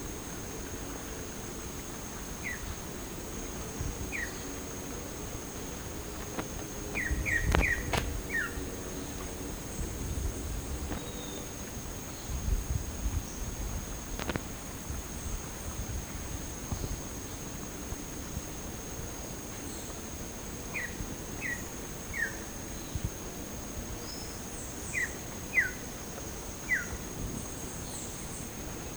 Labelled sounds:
Scarlet-rumped Cacique (Cacicus microrhynchus)
- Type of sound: call